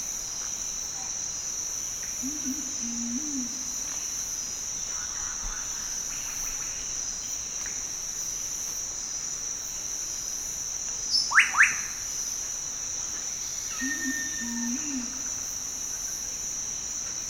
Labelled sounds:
Tagula Shrikethrush (Colluricincla discolor)
- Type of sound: song